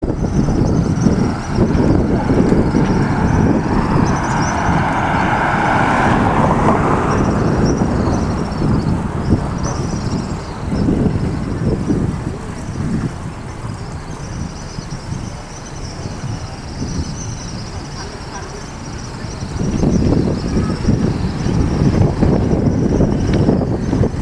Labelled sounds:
House Swift (Apus nipalensis)
- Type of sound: flight call
- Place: Tambon Pak Nam Pran, Amphoe Pran Buri, Chang Wat Prachuap Khiri Khan, Thailand
- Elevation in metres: 0
- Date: 2016-01-22 09:00